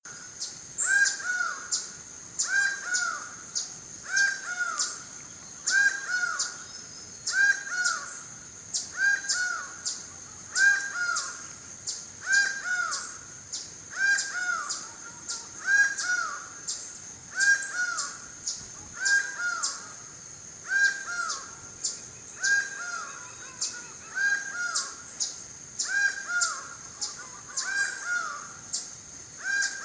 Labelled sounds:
Laughing Falcon (Herpetotheres cachinnans)
- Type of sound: song
- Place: Rancho Ania, Provincia de Guanacaste, Costa Rica
- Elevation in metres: 150
- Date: 2015-12-27 08:00
- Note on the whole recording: First two then three birds calling to each other. In big trees in fields at edge of Finca la Fortuna